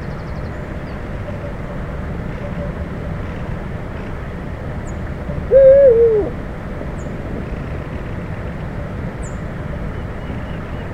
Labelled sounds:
Eurasian Eagle-Owl (Bubo bubo)